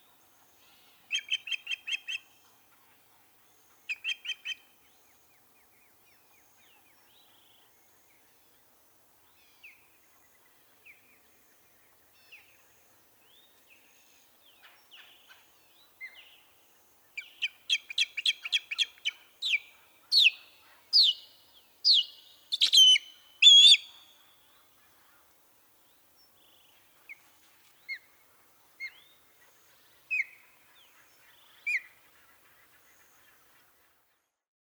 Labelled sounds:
Western Osprey (Pandion haliaetus)